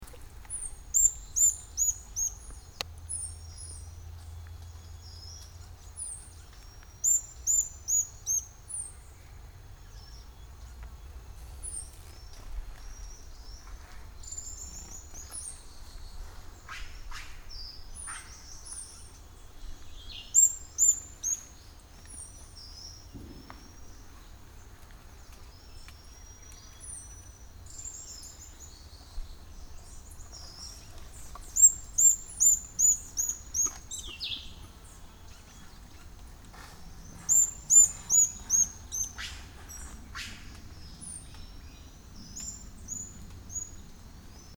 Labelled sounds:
Golden-spangled Piculet (Picumnus exilis)
- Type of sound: song
- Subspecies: exilis
- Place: RPPN Estação Veracel, Porto Seguro, Bahia, Brazil
- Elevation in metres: 100
- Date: 2011-10-20 09:33